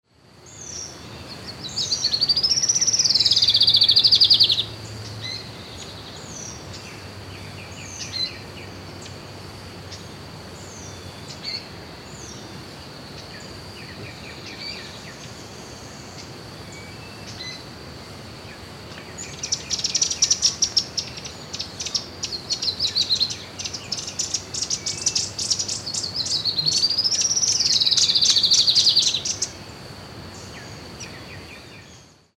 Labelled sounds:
Pale-legged Warbler (Myiothlypis signata)
- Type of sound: call, song
- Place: Jujuy: PN Calilegua, Argentina
- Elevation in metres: 1500
- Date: 2000-01-31 07:30
- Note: Tape ref. A 121-151